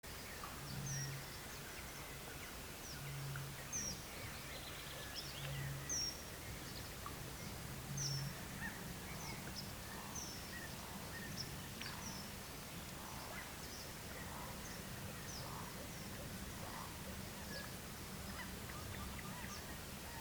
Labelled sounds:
Common Kingfisher (Alcedo atthis)
- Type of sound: call
- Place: Gornomariyskiy Rayon, Mari El Republic, Russian Federation
- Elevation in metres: 60
- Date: 2018-05-12 05:30